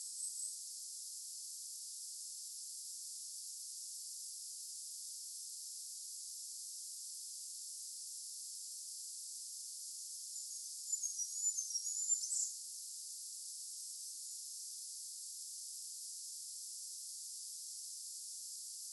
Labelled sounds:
Goldcrest (Regulus regulus)